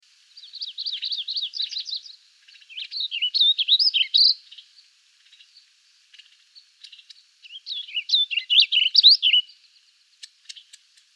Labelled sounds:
Audubon's Warbler (Setophaga auduboni)
- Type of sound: song
- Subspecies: auduboni
- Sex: male
- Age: adult
- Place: Ash Creek Trail, Pinaleños, Graham Co., AZ, United States
- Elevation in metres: 2800
- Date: 2020-06-11 11:21
- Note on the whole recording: singing a relatively buzzy song; different from others recorded here; several intervals shortened, 0:31, 0:48, 1:05, 1:11; 10-15 m up in Douglas Firs; a.k.a. S. a. memorabilis